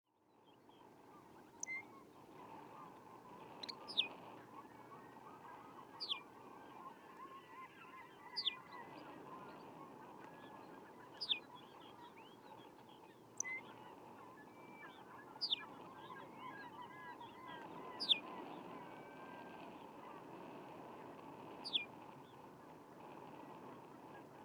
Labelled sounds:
Lapland Longspur (Calcarius lapponicus)
- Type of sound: call
- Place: Barrow, North Slope Borough, Alaska, United States
- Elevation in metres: 0
- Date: 2017-06-14 22:01